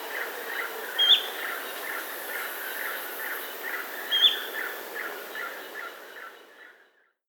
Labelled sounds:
Mistletoe Tyrannulet (Zimmerius parvus)
- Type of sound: call
- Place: Parque Nacional San Lorenzo, Colón Province, Panama
- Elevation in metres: 140
- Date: 2019-01-28 10:30